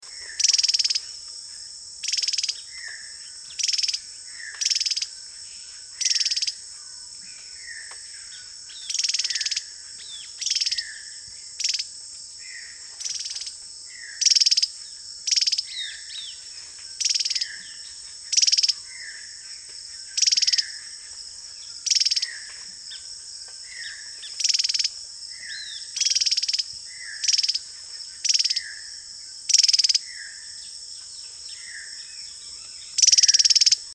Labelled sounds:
Black-faced Antbird (Myrmoborus myotherinus)
- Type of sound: call
- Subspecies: elegans
- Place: Yasuní Research Station, Parque Nacional Yasuní, Orellana, Ecuador
- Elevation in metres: 250
- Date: 2010-08-22 16:00